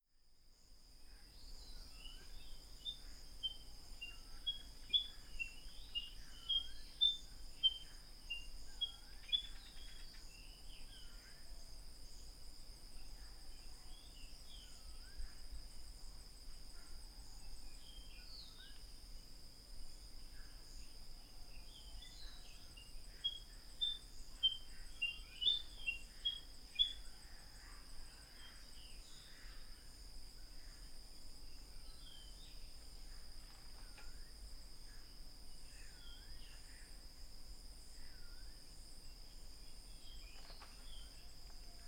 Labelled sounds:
Northern Fantail (Rhipidura rufiventris)
- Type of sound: song
- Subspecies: tenkatei
- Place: Bolatena, Northern Roti, Indonesia
- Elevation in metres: 10
- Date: 2017-01-08 05:30
- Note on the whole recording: "Rote Fantail" Bird singing pre-dawn